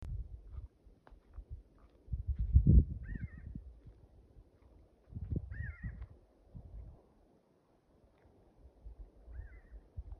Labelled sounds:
Pinyon Jay (Gymnorhinus cyanocephalus)
- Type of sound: call
- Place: Sierra Nevada (near Markleeville), Alpine County, California, United States
- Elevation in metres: 1700
- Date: 2020-08-15 13:27
- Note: 3 Pinyon Jays flying from tree to tree